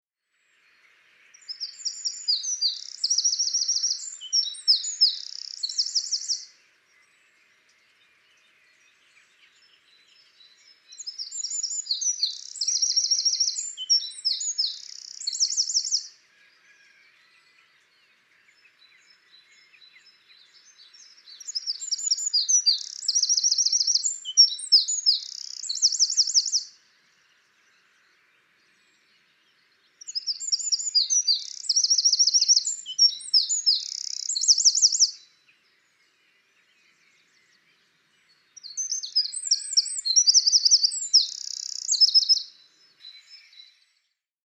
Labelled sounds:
Eurasian Wren (Troglodytes troglodytes)
- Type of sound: song